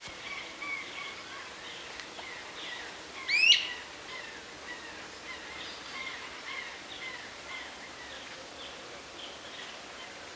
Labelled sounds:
Great Crested Flycatcher (Myiarchus crinitus)
- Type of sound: call
- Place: Chavarillo, Veracruz, Mexico
- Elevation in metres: 900
- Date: 2023-02-11 13:30